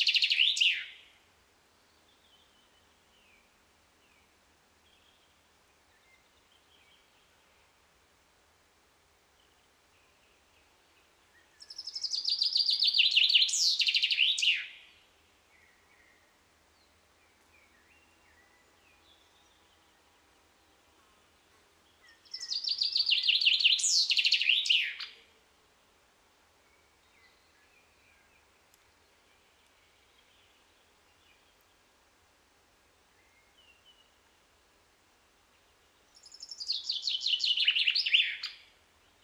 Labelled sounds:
Common Chaffinch (Fringilla coelebs)
- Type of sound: song